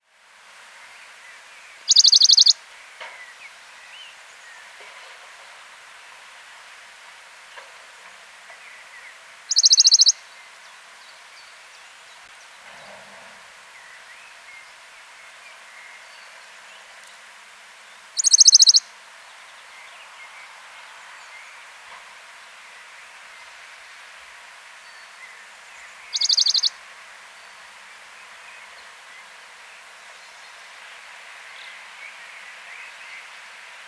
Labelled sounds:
Western Bonelli's Warbler (Phylloscopus bonelli)
- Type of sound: song
- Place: Bavaria (near Bayrischzell), Oberbayern, Bayern, Germany
- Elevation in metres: 950
- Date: 2017-05-04 08:00